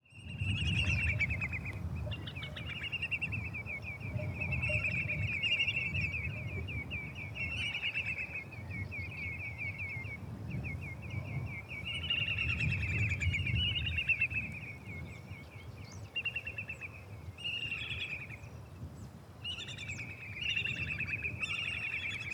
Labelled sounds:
Eurasian Whimbrel (Numenius phaeopus)
- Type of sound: flight call
- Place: Mexilhoeira Grande (near Alvor), Portimão, Faro, Portugal
- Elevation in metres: 0
- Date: 2022-04-24 17:59